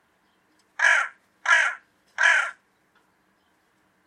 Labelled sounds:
Hooded Crow (Corvus cornix)
- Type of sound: call
- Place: Berlin-Kreuzberg, Germany
- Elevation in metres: 40
- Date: 2023-05-26 07:55